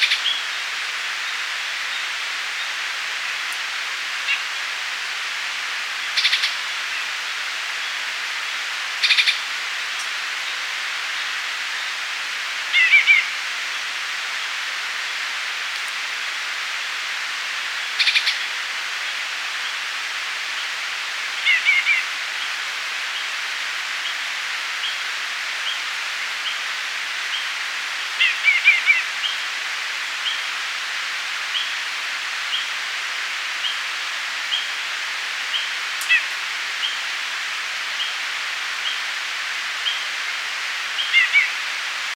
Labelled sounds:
Yellow-streaked Greenbul (Phyllastrephus flavostriatus)
- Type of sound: call